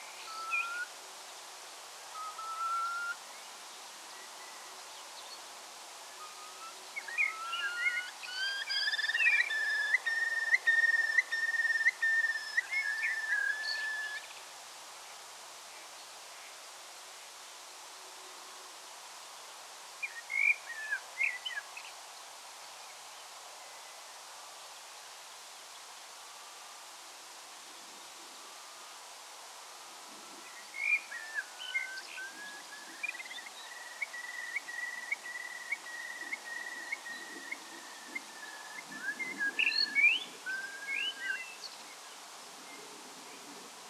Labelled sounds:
Eurasian Curlew (Numenius arquata)
- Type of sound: song
- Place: Thursley Common NNR, United Kingdom
- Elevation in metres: 60
- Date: 2018-05-31 21:00
- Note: Recorded in mono on Wildlife Acoustics SM2. Processed with high and low pass filters, and amplified